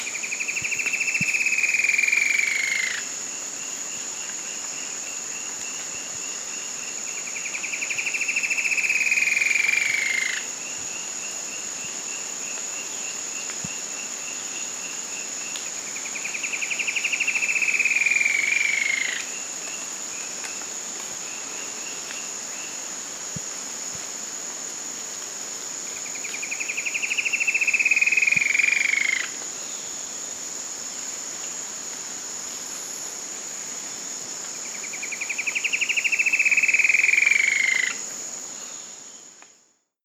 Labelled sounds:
Leaden Antwren (Myrmotherula assimilis)
- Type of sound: song
- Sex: male
- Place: Reserva Natural Palmarí, Rio Javarí, AM, Brazil
- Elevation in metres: 80
- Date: 2018-08-17 08:00